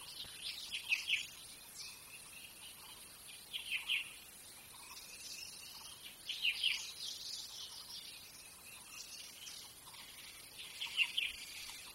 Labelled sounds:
Blyth's Shrike-babbler (Pteruthius aeralatus)
- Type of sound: song
- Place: Tapan Road, West Sumatra, Sumatra, Indonesia
- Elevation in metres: 1100
- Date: 2015-03-02 16:30